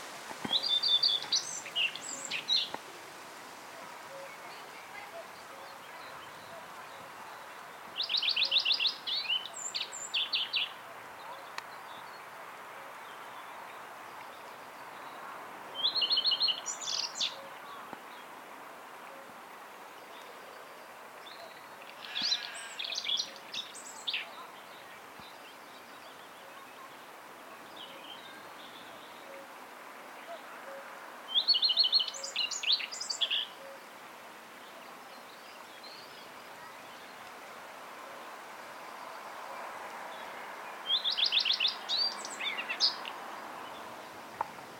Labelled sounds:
Common Redstart (Phoenicurus phoenicurus)
- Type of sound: song